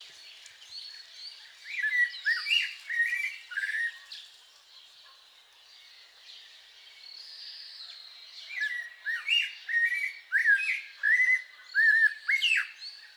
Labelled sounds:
Rufous-backed Thrush (Turdus rufopalliatus)
- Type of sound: song
- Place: Oaxaca, San Augustin Etla, terreno de Golf, Mexico
- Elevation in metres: 1700
- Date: 2021-05-27 07:00